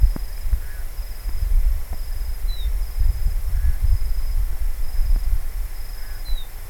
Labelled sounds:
Stripe-tailed Yellow Finch (Sicalis citrina)
- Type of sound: song
- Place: Parque Nacional Serra da Canastra, São Roque de Minas, MG, Brazil
- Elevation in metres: 1100
- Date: 2017-02-24 18:00
- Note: Recorder: Songmeter SM2+ / Microphone: SMX-II / Amplified by factor 12.0 with Raven Pro 1.6 software. Data used in the recorder's undergraduate thesis. Universidade Federal do Rio Grande do Norte, Brazil Part of the sound collection of the Laboratory of Bioacoustics (LaB), UFRN, Brazil